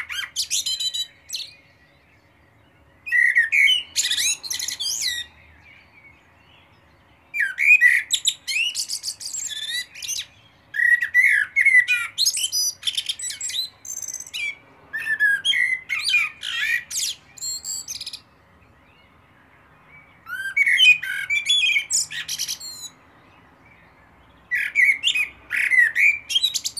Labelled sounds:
Common Blackbird (Turdus merula)
- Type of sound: song